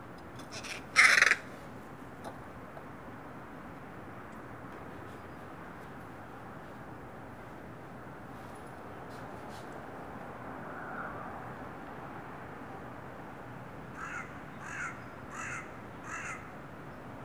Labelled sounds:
Hooded Crow (Corvus cornix)
- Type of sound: call, flight call, Harassment call
- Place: Berlin-Kreuzberg, Germany
- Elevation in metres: 40
- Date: 2023-09-13 07:08